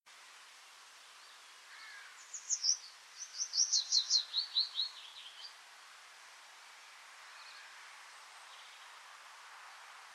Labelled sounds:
Willow Warbler (Phylloscopus trochilus)
- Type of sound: song
- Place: Dacorum District (near Tring), Hertfordshire, England, United Kingdom
- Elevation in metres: 110
- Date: 2014-05-19 16:00